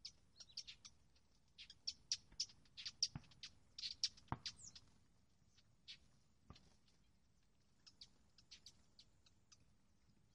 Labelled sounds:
Black-headed Weaver (Ploceus melanocephalus)